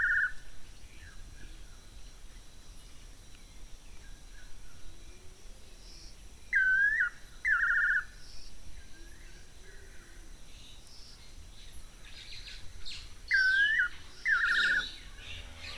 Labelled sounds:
Black-shouldered Nightjar (Caprimulgus nigriscapularis)
- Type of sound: song